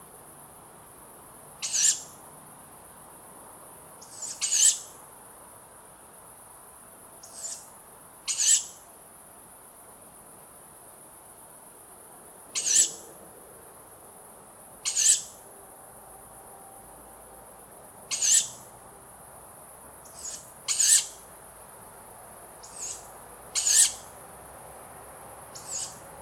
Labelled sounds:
Tawny Owl (Strix aluco)
- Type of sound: begging call